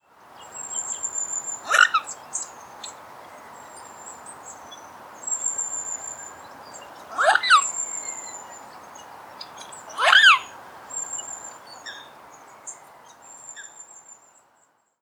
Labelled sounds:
Mute Swan (Cygnus olor)
- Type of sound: call
- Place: Coombe Country park, Coventry, Warwickshire, England, United Kingdom
- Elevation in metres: 80
- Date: 2020-10-22 15:45